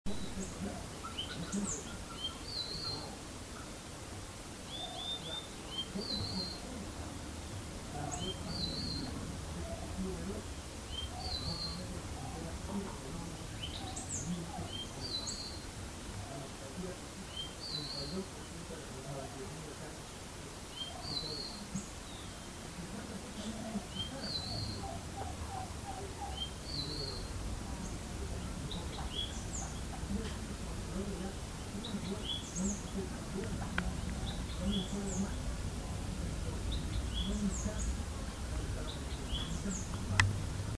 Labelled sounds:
Velvet-fronted Euphonia (Euphonia concinna)
- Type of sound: song
- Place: vereda La Unión, Quipile, Cundinamarca, Colombia
- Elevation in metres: 1400
- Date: 2009-08-28 11:00
- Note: Cafetal con sombrío